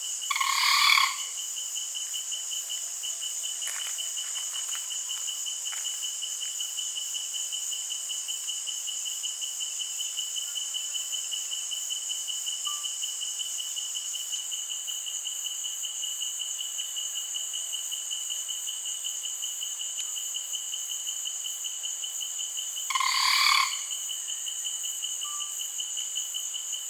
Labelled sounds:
Rufous-sided Broadbill (Smithornis rufolateralis)